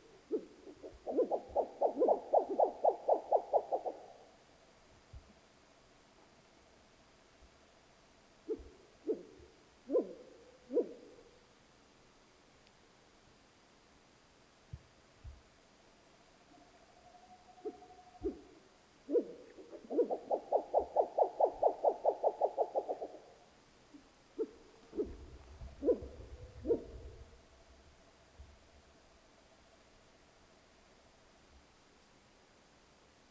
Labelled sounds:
Mottled Owl (Strix virgata)